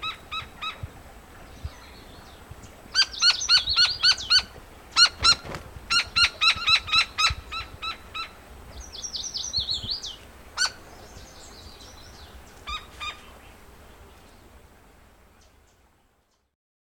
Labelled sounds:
Gila Woodpecker (Melanerpes uropygialis)
- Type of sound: call